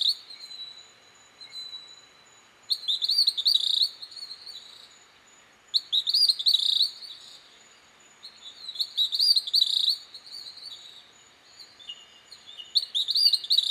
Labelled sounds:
Grey Kingbird (Tyrannus dominicensis)
- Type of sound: dawn song